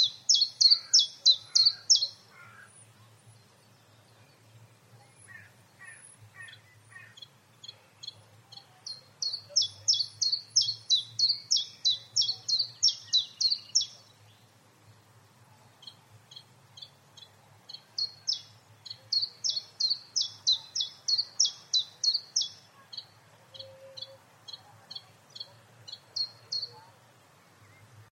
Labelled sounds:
Common Chiffchaff (Phylloscopus collybita)
- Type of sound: song